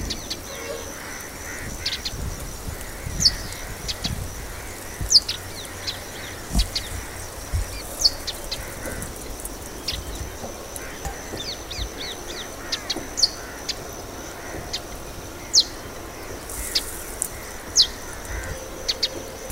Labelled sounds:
Sind Sparrow (Passer pyrrhonotus)
- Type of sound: call